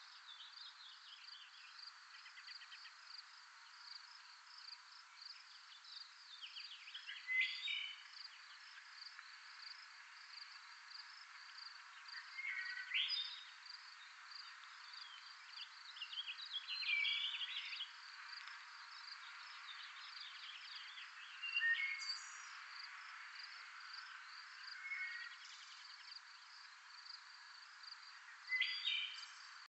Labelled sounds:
Wood Thrush (Hylocichla mustelina)
- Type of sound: song